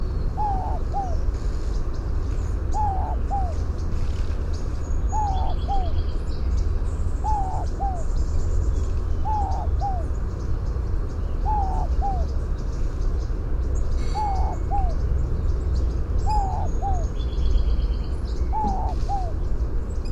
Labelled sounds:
Inca Dove (Columbina inca)
- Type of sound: song
- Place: La cantera Oriental REPSA CU Mexico DF, Mexico
- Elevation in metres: 2300
- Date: 2016-03-15 07:30